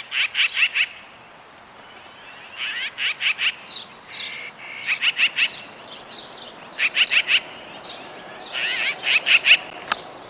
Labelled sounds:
Black-billed Magpie (Pica hudsonia)